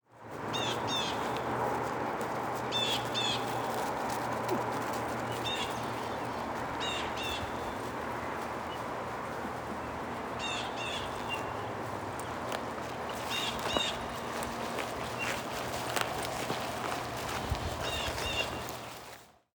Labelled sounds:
Blue Jay (Cyanocitta cristata)
- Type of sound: call
- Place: Lyons, Boulder County, Colorado, United States
- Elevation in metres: 1700
- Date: 2022-10-01 17:23